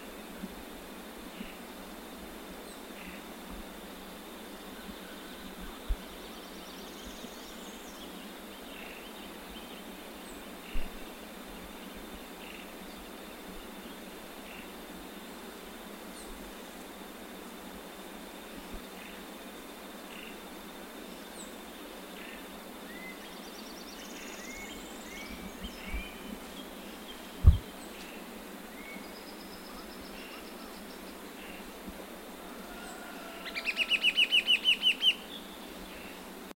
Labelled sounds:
Green-backed Becard (Pachyramphus viridis)
- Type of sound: song